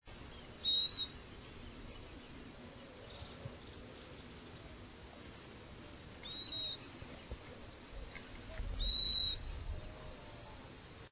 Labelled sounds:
Southern Beardless Tyrannulet (Camptostoma obsoletum)
- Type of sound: call
- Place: Estancias Cuenca, Felipe Yofre, Mercedes, Corrientes, Argentina
- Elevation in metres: 70
- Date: 1998-05-11 07:00
- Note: Calls of one flycatcher of unknown sex. I was staying at Estancia Tari. Mostly native Chaco woodland with some exotic trees